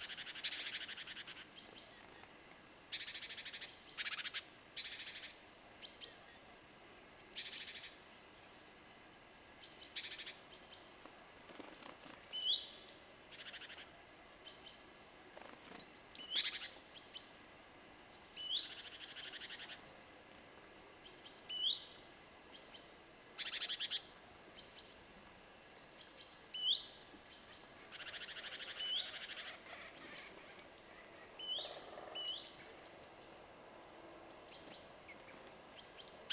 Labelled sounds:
Great Tit (Parus major)
- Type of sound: call